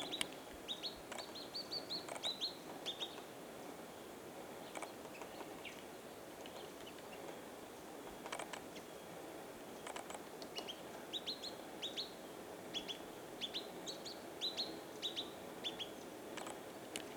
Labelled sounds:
Western Bluebird (Sialia mexicana)
- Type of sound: call
- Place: Chilao Visitor Center, San Gabriel Mountains, Los Angeles County, CA, United States
- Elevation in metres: 1600
- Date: 2022-07-20 14:48